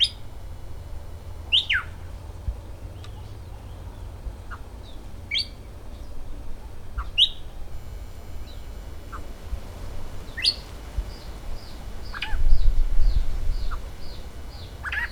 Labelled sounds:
Blue Mockingbird (Melanotis caerulescens)
- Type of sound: song